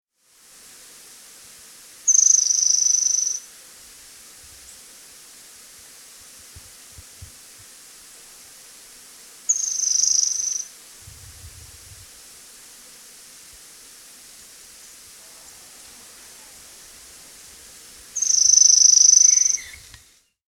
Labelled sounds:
White-sided Flowerpiercer (Diglossa albilatera)
- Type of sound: song
- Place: Onzaga road near Soata, Boyaca, Colombia
- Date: 2010-01-07 12:30